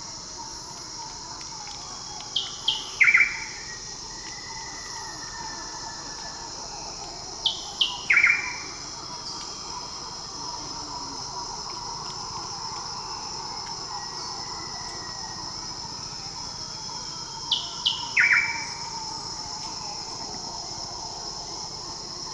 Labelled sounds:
Buff-breasted Wren (Cantorchilus leucotis)
- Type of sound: song